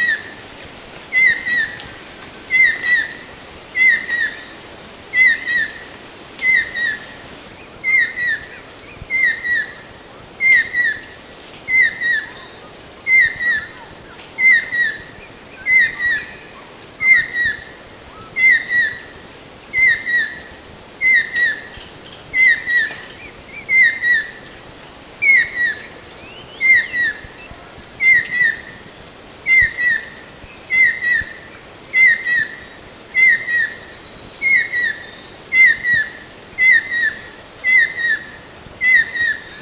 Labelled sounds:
Stork-billed Kingfisher (Pelargopsis capensis)
- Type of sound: song